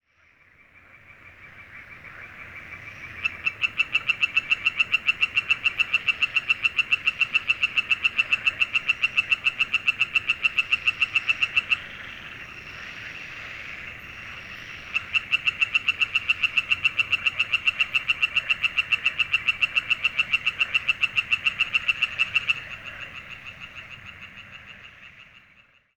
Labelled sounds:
Hyla intermedia
- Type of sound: advertisement call
- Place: Salino, TE, Italy
- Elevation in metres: 20
- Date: 2023-05-24 22:30
- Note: Small pond